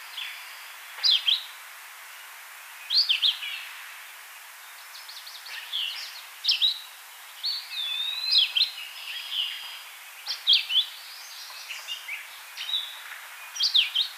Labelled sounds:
Philadelphia Vireo (Vireo philadelphicus)
- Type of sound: song